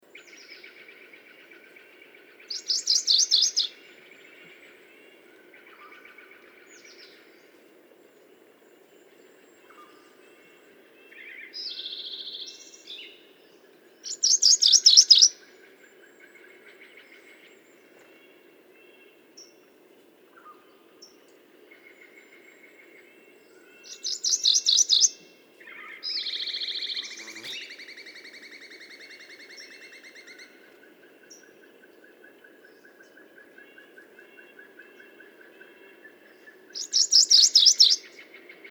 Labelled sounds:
MacGillivray's Warbler (Geothlypis tolmiei)
- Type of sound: song
- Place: Excalibur Road, Fresno County, California, United States
- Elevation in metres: 1700
- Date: 2015-05-12 07:44